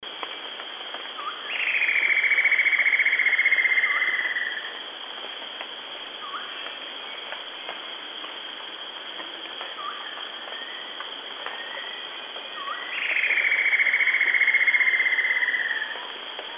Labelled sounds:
Red-breasted Paradise Kingfisher (Tanysiptera nympha)
- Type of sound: song
- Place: Keki Lodge area, Madang Province, Papua New Guinea
- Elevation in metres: 750
- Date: 2015-08-03 08:40
- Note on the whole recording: Although not seen, the sonogram matches an unpublished recording I have of this species. Same pair as on XC266901, XC266902. Higher frequencies edited out because of severe insect noise